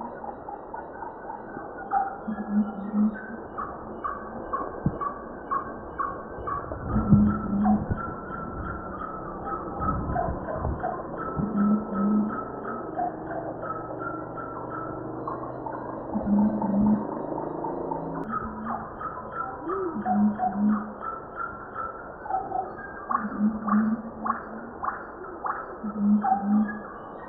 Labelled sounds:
Dark-backed Imperial Pigeon (Ducula lacernulata)
- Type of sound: song